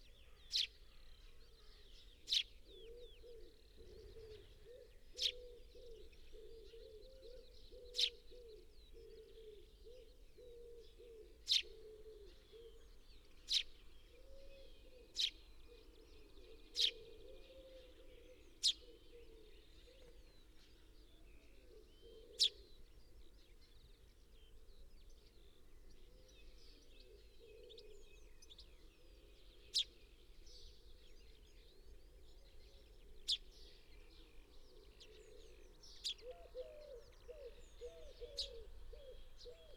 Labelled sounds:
Eurasian Tree Sparrow (Passer montanus)
- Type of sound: call